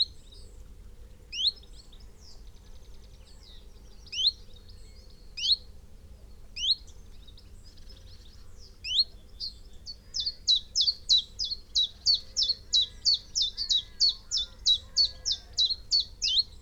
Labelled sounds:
Common Chiffchaff (Phylloscopus collybita)